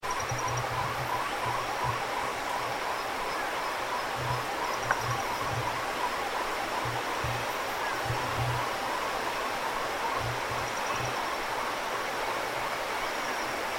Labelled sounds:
Spot-winged Wood Quail (Odontophorus capueira)
- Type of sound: song
- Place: Reserva Biológica do Aguaí, Nova Veneza, Santa Catarina, Santa Catarina, Brazil
- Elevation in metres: 320
- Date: 2013-11-17 09:00